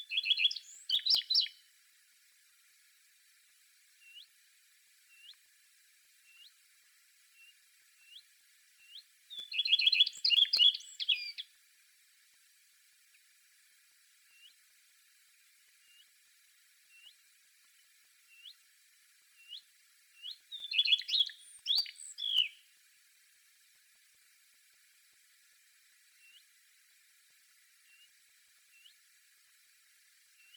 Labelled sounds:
Common Redstart (Phoenicurus phoenicurus)
- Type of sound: song